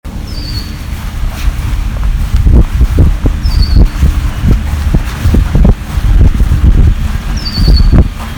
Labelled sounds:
Red-winged Blackbird (Agelaius phoeniceus)
- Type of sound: song
- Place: Appalachian Cove, Travelers Rest, Greenville County, South Carolina, United States
- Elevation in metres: 550
- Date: 2017-05-18 12:30
- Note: Recorded in tall trees on golf course. Mid-day